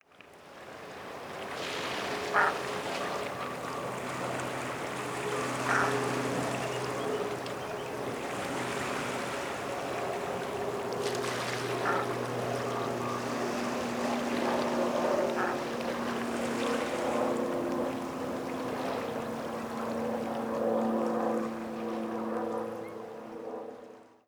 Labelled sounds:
Common Merganser (Mergus merganser)
- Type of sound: call
- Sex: female, male
- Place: Uutela, Helsinki, Uusimaa, Finland
- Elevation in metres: 0
- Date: 2020-04-14 09:00